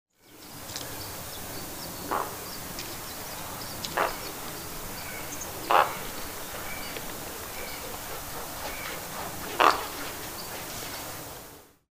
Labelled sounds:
Northern Raven (Corvus corax)
- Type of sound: flight call
- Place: Big Laguna Lake, Cleveland National Forest (near Mount Laguna), San Diego County, California, United States
- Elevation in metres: 1600
- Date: 2018-11-07 08:23
- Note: two in flight